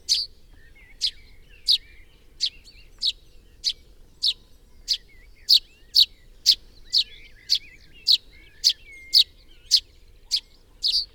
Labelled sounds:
Eurasian Tree Sparrow (Passer montanus)
- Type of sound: song
- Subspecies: montanus
- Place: Ryedale (near West Lutton), North Yorkshire, England, United Kingdom
- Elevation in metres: 100
- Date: 2018-04-27 05:41